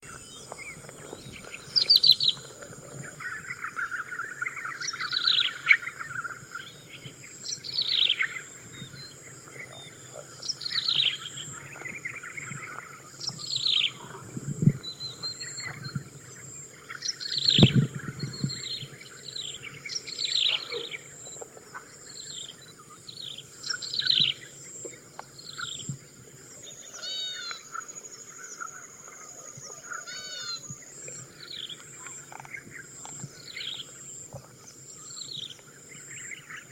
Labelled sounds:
Yellow-bellied Prinia (Prinia flaviventris)
- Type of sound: song
- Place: Klias Forest Reserve, Beaufort, Sabah, Malaysia
- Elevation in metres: 30
- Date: 2014-09-25 07:00